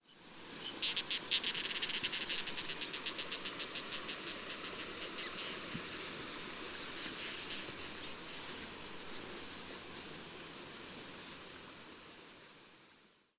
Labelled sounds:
Chestnut-collared Swift (Streptoprocne rutila)
- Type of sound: call
- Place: Parque Natural Mexiquillo, Durango, Mexico
- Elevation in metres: 2600
- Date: 2015-06-04 07:30
- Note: At least one pair of Chestnut-collared Swifts among the more numerous Black Swifts foraging near the waterfall